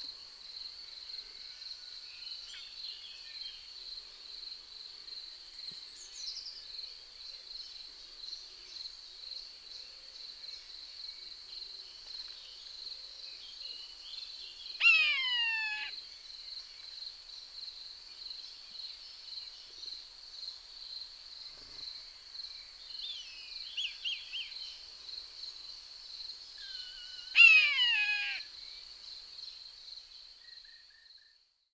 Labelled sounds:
Common Buzzard (Buteo buteo)
- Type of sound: call